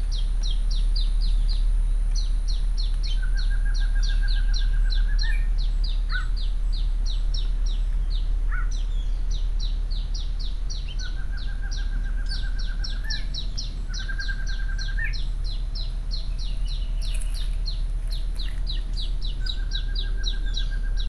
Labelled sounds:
Dot-winged Antwren (Microrhopias quixensis)
- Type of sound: call